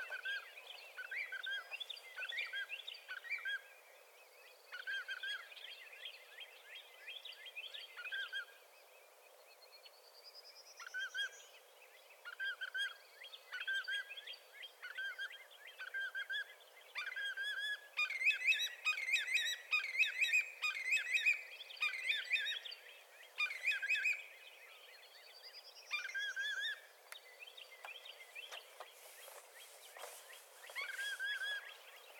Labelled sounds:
Willet (Tringa semipalmata)
- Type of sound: song
- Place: Maryland (near Berlin), Worcester County, Maryland, United States
- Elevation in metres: 0
- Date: 2022-04-21 07:00
- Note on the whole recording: Unusual Call